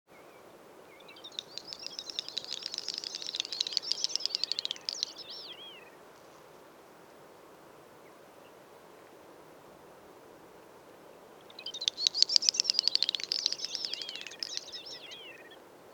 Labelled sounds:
Great Snipe (Gallinago media)
- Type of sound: display
- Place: Stor-Mittåkläppen, Härjedalen, Sweden
- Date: 2012-06-28 22:08